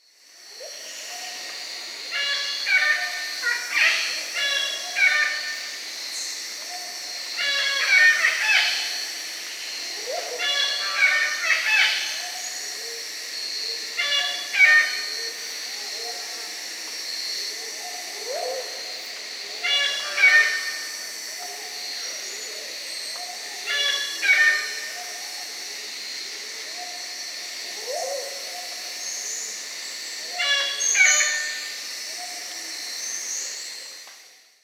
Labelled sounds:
Blue-backed Parrot (Tanygnathus sumatranus)
- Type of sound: song
- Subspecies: sumatranus
- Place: Sulawesi: Tangkoko lowlands, Indonesia
- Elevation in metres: 30
- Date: 2018-05-02 09:30